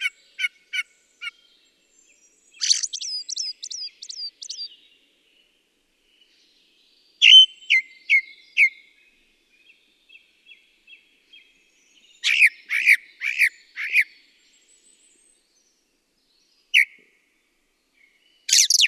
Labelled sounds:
Ring Ouzel (Turdus torquatus)
- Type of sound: song